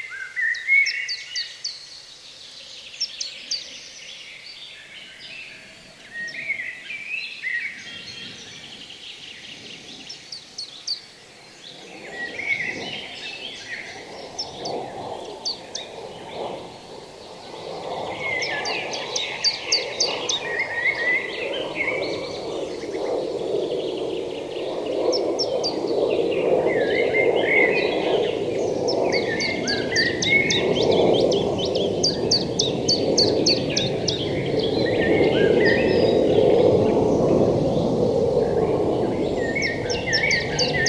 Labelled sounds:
Common Chiffchaff (Phylloscopus collybita)